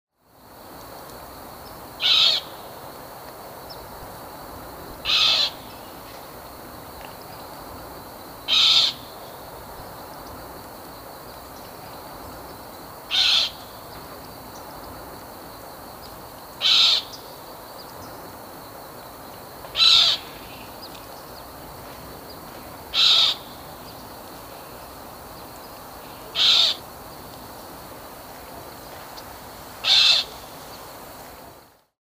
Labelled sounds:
Virginia Rail (Rallus limicola)
- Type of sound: call
- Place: Rice Canyon, Chula Vista, San Diego County, California, United States
- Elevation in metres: 90
- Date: 2018-10-24 17:09
- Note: hidden in cattails